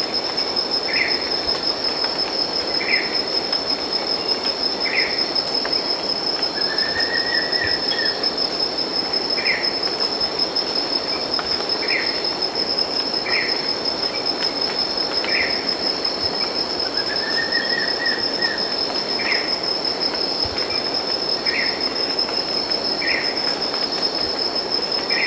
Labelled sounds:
Greyish Mourner (Rhytipterna simplex)
- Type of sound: call